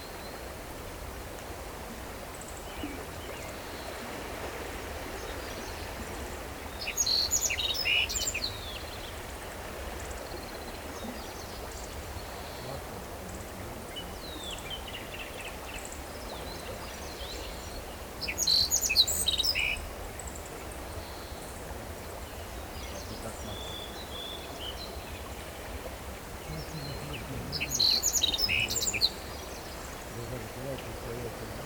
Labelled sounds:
Meadow Bunting (Emberiza cioides)
- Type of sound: song